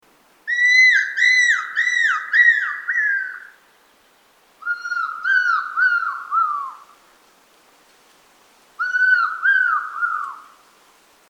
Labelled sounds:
Cuckoo Roller (Leptosomus discolor)
- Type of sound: song
- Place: Bemenavika, Madagascar
- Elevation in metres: 1700
- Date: 2019-08-15